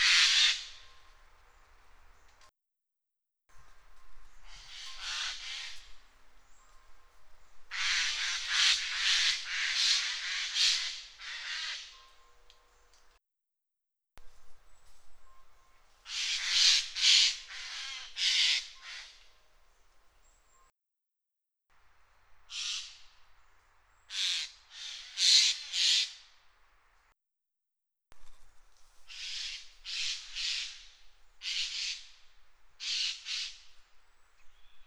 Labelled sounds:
Eurasian Jay (Garrulus glandarius)
- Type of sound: call